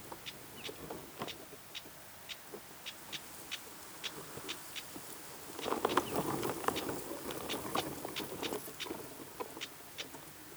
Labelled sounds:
Booted Warbler (Iduna caligata)